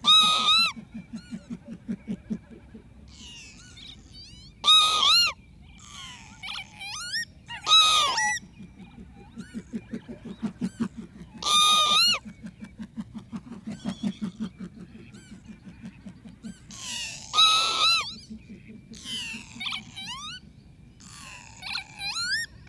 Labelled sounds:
Northern Lapwing (Vanellus vanellus)